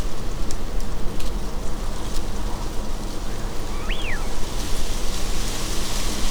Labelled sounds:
Eurasian Wigeon (Mareca penelope)
- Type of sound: nocturnal flight call, wnd, anthropogenic
- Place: Great Britain (near Shirley), West Midlands, England, United Kingdom
- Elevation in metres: 130
- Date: 2023-10-17 23:28